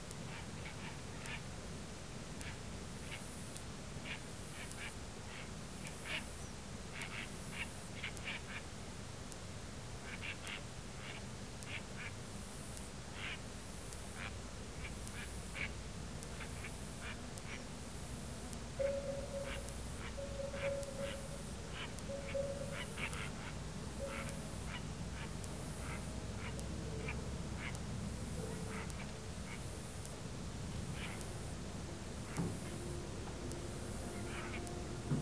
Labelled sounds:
Purple Heron (Ardea purpurea)
- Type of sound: nocturnal flight call
- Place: Lasseubetat, Pyrénées-Atlantiques, Nouvelle-Aquitaine, France
- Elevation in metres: 300
- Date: 2023-08-21 03:50